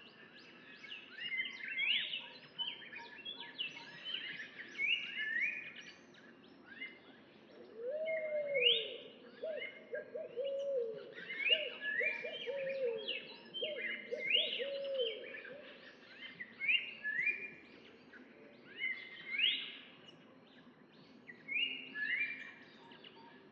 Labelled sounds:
Red-billed Pigeon (Patagioenas flavirostris)
- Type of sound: song